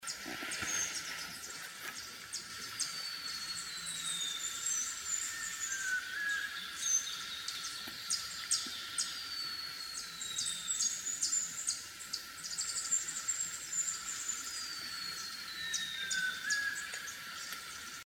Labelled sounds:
Buff-breasted Mountain Tanager (Dubusia taeniata)
- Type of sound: song
- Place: Bogotá, Cerros orientales, Pico Águila, Senderos NE a SE de Monserrate, Colombia
- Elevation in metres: 2750
- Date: 2020-06-28 07:06